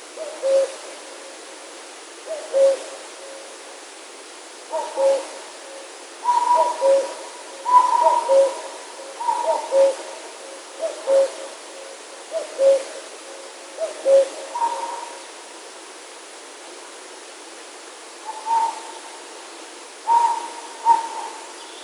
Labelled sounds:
Common Cuckoo (Cuculus canorus)
- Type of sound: song